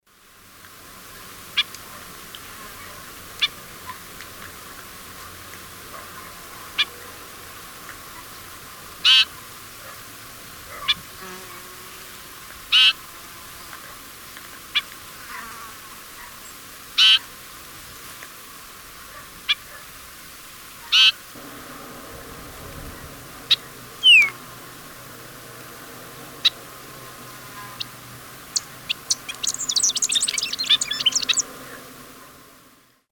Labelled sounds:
Golden-rumped Euphonia (Chlorophonia cyanocephala)
- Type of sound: call, song
- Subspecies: pelzelni
- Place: Pichincha: 2 km E of Calacalí, Ecuador
- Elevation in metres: 2900